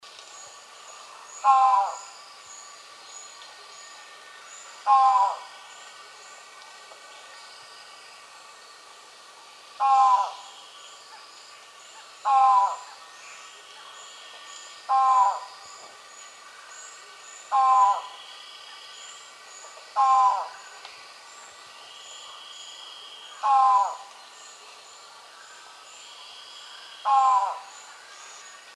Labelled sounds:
Broad-billed Motmot (Electron platyrhynchum)
- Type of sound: song
- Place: Rio Cristalino, Alta Floresta, Mato Grosso, Brazil
- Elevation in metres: 260
- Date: 2008-08-29 5:50
- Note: DCB 639-8